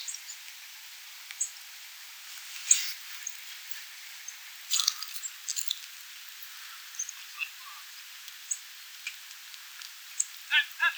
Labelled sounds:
Little Bunting (Emberiza pusilla)
- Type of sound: call, flight call
- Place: Halmstad, Halmstad Municipality, Halland County, Sweden
- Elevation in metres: 5
- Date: 2023-10-02 17:00
- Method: in the hand